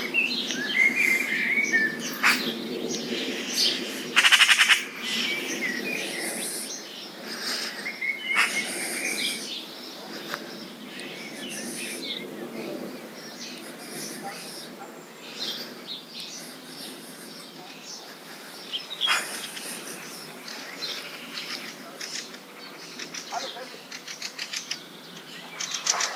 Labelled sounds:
Eurasian Magpie (Pica pica)
- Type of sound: call